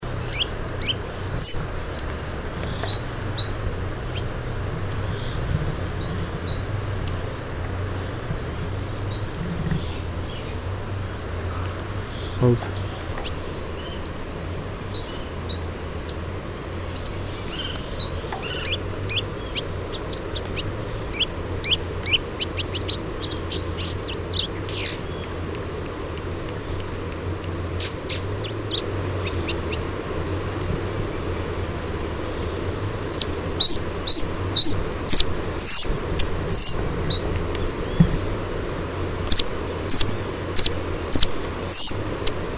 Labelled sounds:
Scaly-breasted Hummingbird (Phaeochroa cuvierii)
- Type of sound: song
- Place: Chilamate, Sarapiquí, Heredia, Costa Rica
- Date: 2010-06-20 6:32